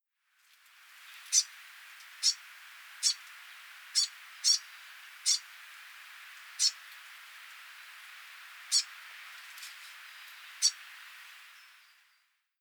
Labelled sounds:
New Zealand Fantail (Rhipidura fuliginosa)
- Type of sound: call
- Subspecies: penita
- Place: Mangere Island, Chatham Islands, New Zealand
- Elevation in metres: 50
- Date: 2019-03-24 10:00